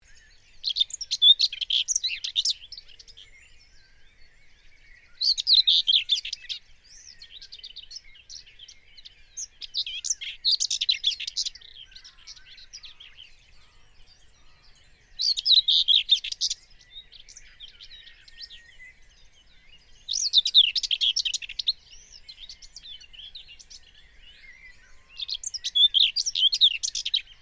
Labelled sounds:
Common Whitethroat (Curruca communis)
- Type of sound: dawn song, song
- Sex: male
- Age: adult
- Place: Knepp Estate, West Grinstead, West Sussex, England, United Kingdom
- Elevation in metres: 20
- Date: 2021-06-21 04:15
- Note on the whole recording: Recorded along hedgeline of scrubland at Knepp, where other Common Whitethroats singing, and one Lesser Whitethroat. Used Parabolic and XY microphones to a Zoom H5 recorder. Temperature 10 degrees Centigrade, clear skies. Recording un-edited